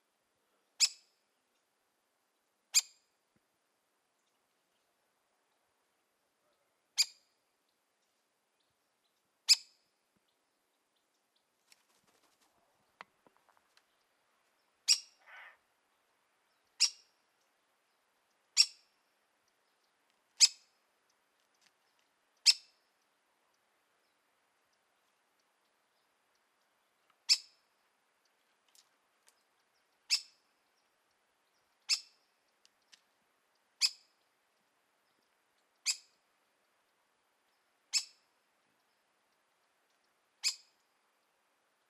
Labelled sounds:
Squirrel Cuckoo (Piaya cayana)
- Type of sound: call